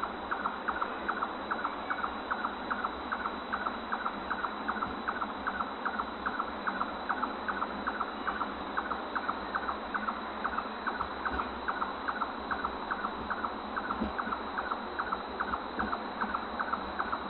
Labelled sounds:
Red-necked Nightjar (Caprimulgus ruficollis)
- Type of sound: song